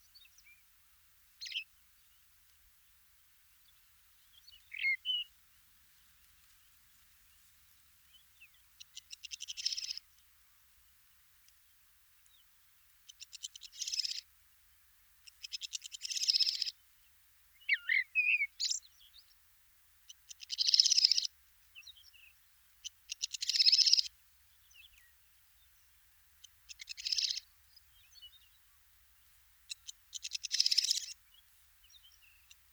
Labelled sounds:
Whinchat (Saxicola rubetra)